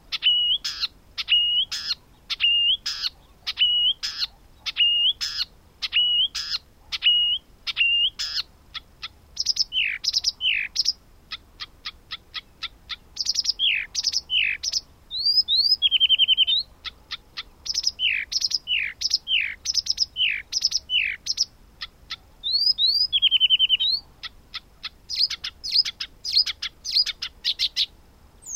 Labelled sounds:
Blyth's Reed Warbler (Acrocephalus dumetorum)
- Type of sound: song